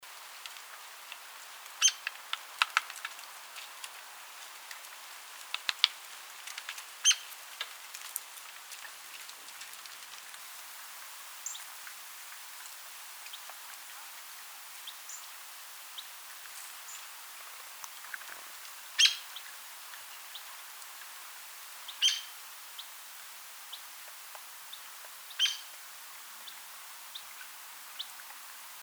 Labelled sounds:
Arizona Woodpecker (Leuconotopicus arizonae)
- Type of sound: call
- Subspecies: arizonae
- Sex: male
- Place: Patagonia Lake State Park, Santa Cruz County, Arizona, United States
- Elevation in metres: 1200
- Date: 2018-01-03 08:47